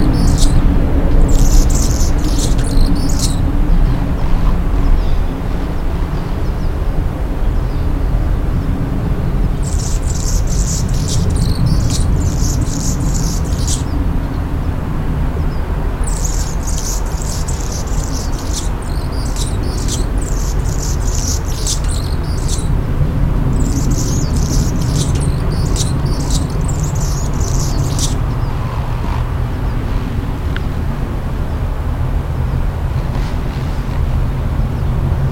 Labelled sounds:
Anna's Hummingbird (Calypte anna)
- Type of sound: song